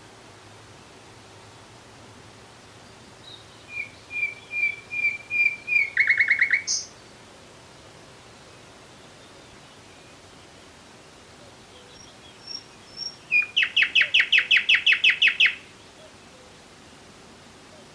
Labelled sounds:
Thrush Nightingale (Luscinia luscinia)
- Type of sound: song